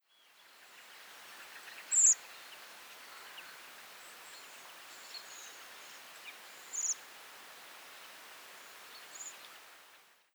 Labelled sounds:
Common Blackbird (Turdus merula)
- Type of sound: flight call
- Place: Sääre, Saaremaa Parish, Saare County, Estonia
- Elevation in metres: 0
- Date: 2021-10-14 08:30